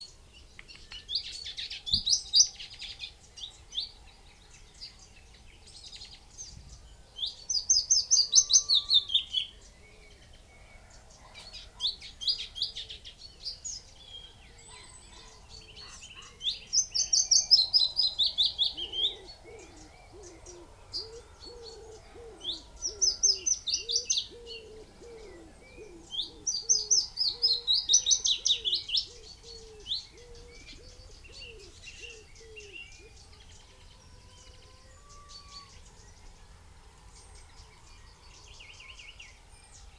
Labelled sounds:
Willow Warbler (Phylloscopus trochilus)
- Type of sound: call, song
- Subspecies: trochilus
- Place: Ryedale District, (near West Lutton), North Yorkshire, England, United Kingdom
- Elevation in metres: 100
- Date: 2020-04-12 06:18